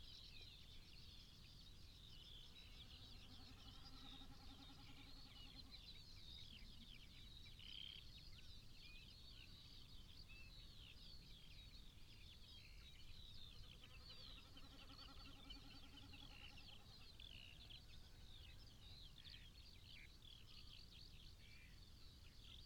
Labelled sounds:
Common Snipe (Gallinago gallinago)